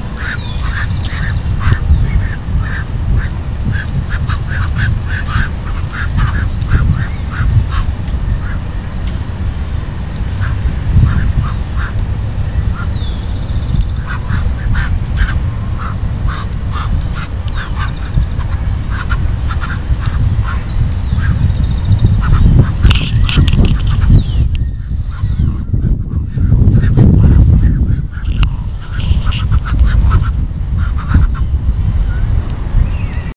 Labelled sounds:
Mallard (Anas platyrhynchos)
- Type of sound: call